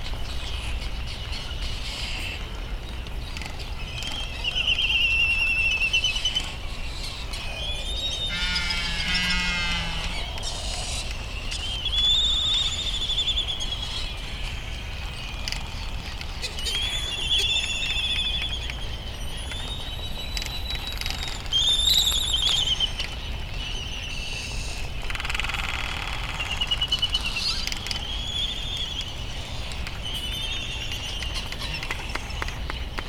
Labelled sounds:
Laysan Albatross (Phoebastria immutabilis)